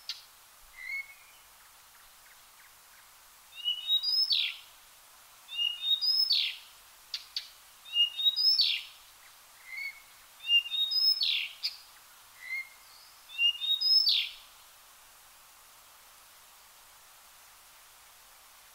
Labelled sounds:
Blyth's Reed Warbler (Acrocephalus dumetorum)